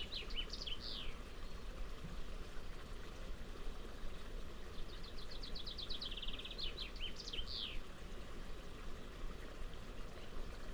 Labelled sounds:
Garden Warbler (Sylvia borin)
- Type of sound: song